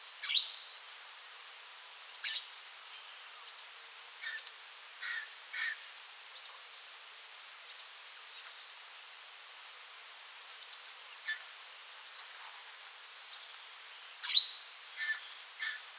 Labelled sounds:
Eurasian Crag Martin (Ptyonoprogne rupestris)
- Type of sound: alarm call, call, flight call, song
- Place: Parque Nacional de Monfragüe (near Torrejón el Rubio), Cáceres, Extremadura, Spain
- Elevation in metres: 260
- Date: 2018-07-01 07:00